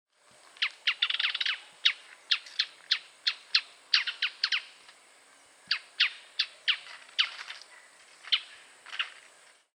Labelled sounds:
Coraya Wren (Pheugopedius coraya)
- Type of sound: call
- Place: Mozeskreek area, W Suriname, Suriname
- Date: 2014-03-14 11:30